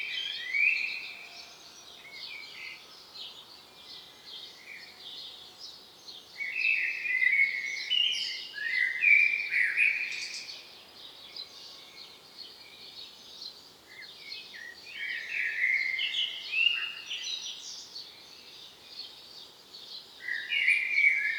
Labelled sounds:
Common Blackbird (Turdus merula)
- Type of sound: song